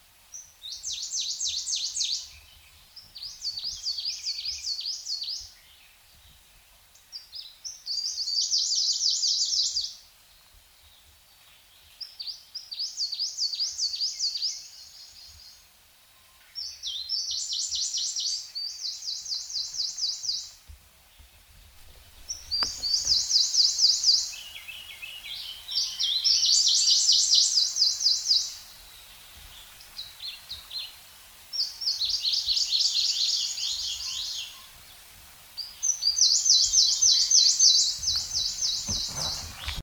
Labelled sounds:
Claudia's Leaf Warbler (Phylloscopus claudiae)
- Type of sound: song